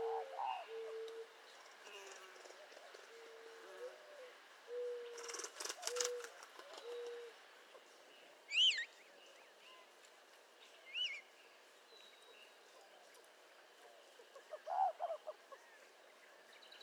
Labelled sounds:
Inca Dove (Columbina inca)